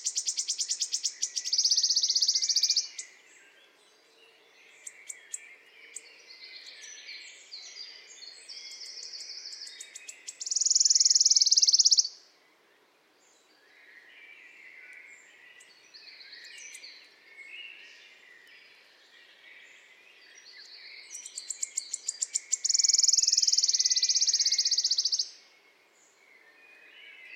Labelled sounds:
Wood Warbler (Phylloscopus sibilatrix)
- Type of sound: song